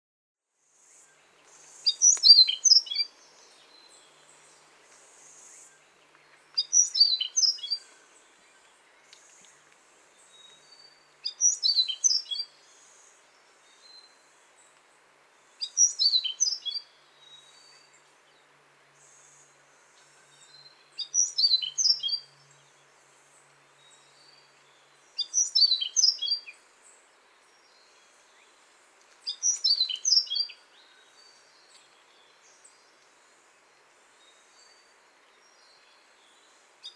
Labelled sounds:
Orange-billed Nightingale-Thrush (Catharus aurantiirostris)
- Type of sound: song
- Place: Reserva Forestal el Palmar - Casa, Corregimiento de Juntas, Ibagué, Tolima, Colombia
- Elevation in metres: 2100
- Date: 2017-06-14 15:44